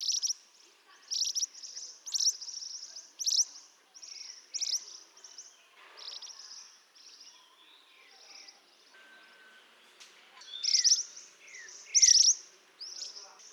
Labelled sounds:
Swinhoe's Minivet (Pericrocotus cantonensis)
- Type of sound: call
- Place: Wu Yuan area, Shang Rao Shi, Jiang Xi Sheng, China
- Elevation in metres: 80
- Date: 2005-04-25 10:00
- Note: Two birds in compound with large trees and shrubs. Normalised, 12dB HP 1kHz